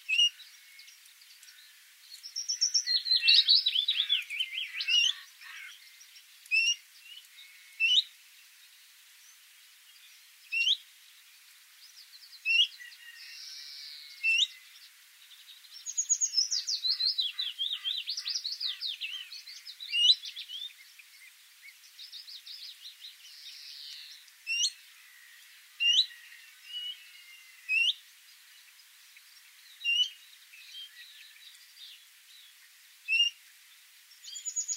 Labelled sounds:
Willow Warbler (Phylloscopus trochilus)